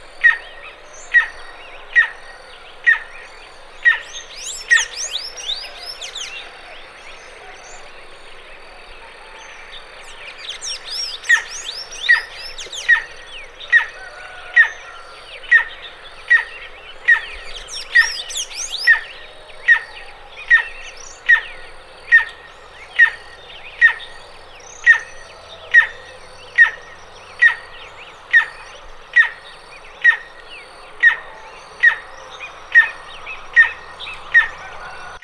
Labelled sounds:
Scarlet-throated Tanager (Compsothraupis loricata)
- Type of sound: chamado